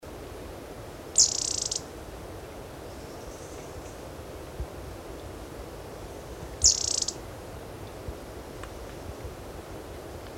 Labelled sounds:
Cinnamon Flycatcher (Pyrrhomyias cinnamomeus)
- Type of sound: call
- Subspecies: pyrrhopterus
- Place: Zamora-Chinchipe: Reserva Tapichalaca, near Q. Cristopher Parson, Ecuador
- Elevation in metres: 2100
- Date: 2004-02-08 18:30
- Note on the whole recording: Tall humid forest